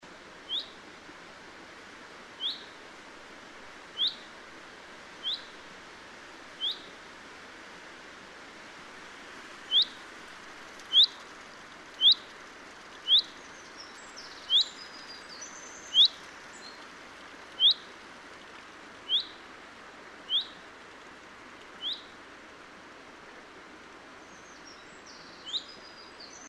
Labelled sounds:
Common Chaffinch (Fringilla coelebs)
- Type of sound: call
- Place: Laspaúles, Spain
- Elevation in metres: 1000
- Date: 2010-07-30 7:16